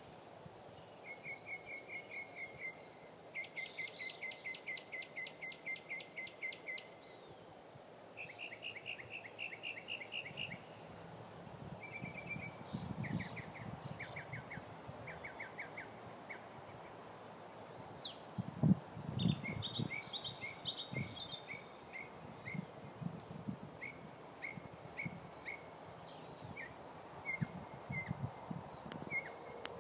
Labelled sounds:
Northern Mockingbird (Mimus polyglottos)
- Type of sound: song